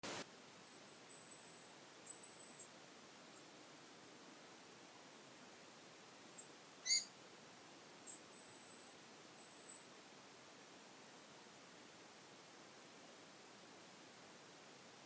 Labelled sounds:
Goldcrest (Regulus regulus)
- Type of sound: call
- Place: Siebentischwald, Augsburg, Bavarian Swabia, Bavaria, Germany
- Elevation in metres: 500
- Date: 2017-11-09 10:00